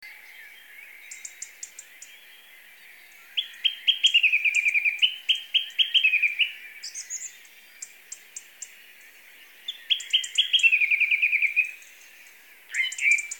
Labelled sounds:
Song Thrush (Turdus philomelos)
- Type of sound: song
- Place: Krötenweiher, near Thaining, Landsberg am Lech, Oberbayern, Bayern, Germany
- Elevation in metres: 700
- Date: 2019-04-06 06:01
- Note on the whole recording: short cut of XC473190. This Song Thrush begins his very first early morning song in the darkness, when the Tawny Owl still is calling. And I wonder, why the Grey Heron sreeched like that. In this regio there are some Song Thrushes, who sing a special warbing (Triller) motive, which I didn't hear in other regios; may be it is the development of a dialect. But this warbling Thrush tops them all with ist often repeated extraordinally long and intensive warbling